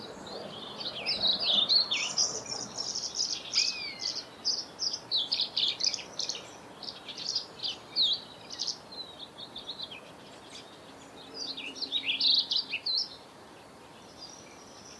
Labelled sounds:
Warbling Vireo (Vireo gilvus)
- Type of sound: song
- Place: Putah Creek Riparian Area, Davis, Yolo Cty, California, United States
- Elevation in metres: 20
- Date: 2019-06-01 09:00